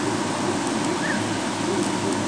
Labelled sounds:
Northern Pintail (Anas acuta)
- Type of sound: nocturnal flight call
- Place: Solsonès (near Solsona), Lleida, Catalunya, Spain
- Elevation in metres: 700
- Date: 2020-04-19 00:30